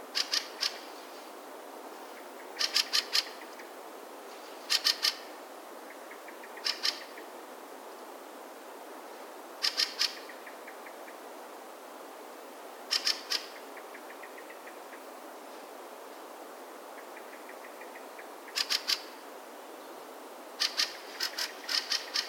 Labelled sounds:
Fieldfare (Turdus pilaris)
- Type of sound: call